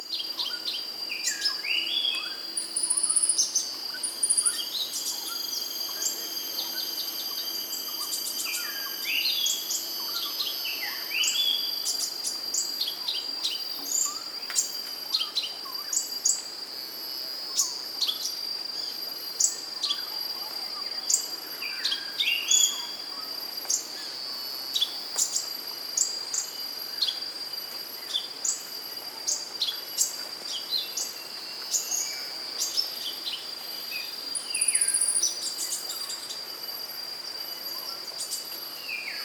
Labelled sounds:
Van Hasselt's Sunbird (Leptocoma brasiliana)
- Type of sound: Song
- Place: Pulau Ubin, Singapore
- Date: 2019-06-05 10:43